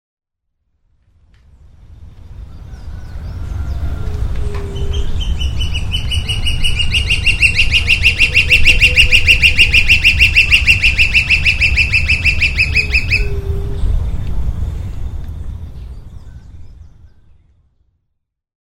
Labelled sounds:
Planalto Woodcreeper (Dendrocolaptes platyrostris)
- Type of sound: dawn song
- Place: Fazenda Santa Maria, São Paulo, SP, Brazil
- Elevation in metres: 740
- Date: 2010-08-13 06:10